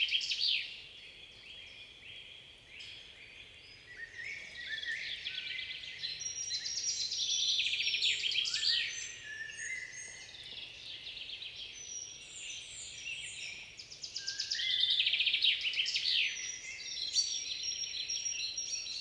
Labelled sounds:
Common Chaffinch (Fringilla coelebs)
- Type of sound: song